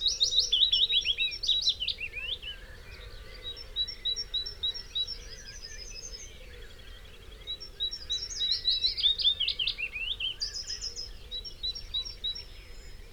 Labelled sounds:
Willow Warbler (Phylloscopus trochilus)
- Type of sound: song